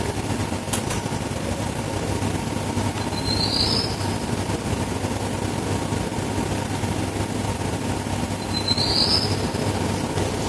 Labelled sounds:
Black Redstart (Phoenicurus ochruros)
- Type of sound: song